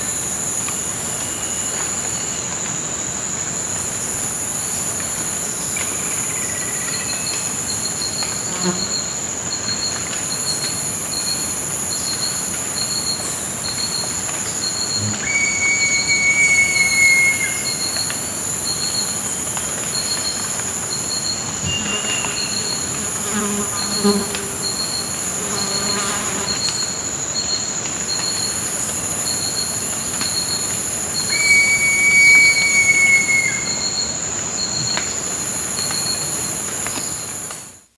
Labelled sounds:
Plumbeous Hawk (Cryptoleucopteryx plumbea)
- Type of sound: song